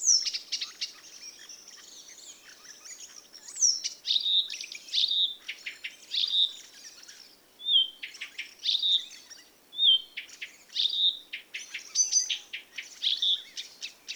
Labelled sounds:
Blyth's Reed Warbler (Acrocephalus dumetorum)